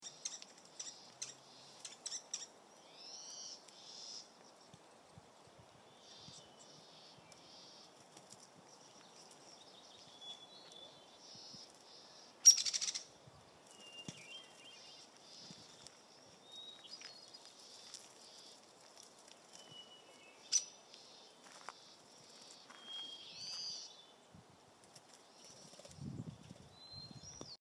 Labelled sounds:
Hairy Woodpecker (Leuconotopicus villosus)
- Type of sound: call
- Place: Rose Canyon Campground, Mount Lemmon, Arizona, United States
- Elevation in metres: 2100
- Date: 2015-06-07 05:30